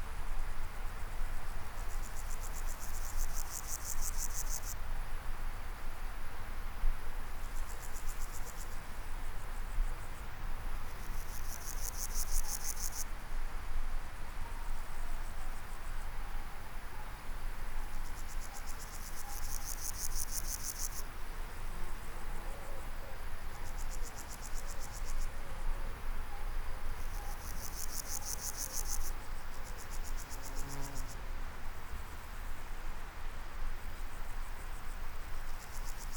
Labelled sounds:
Pseudochorthippus montanus
- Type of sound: calling song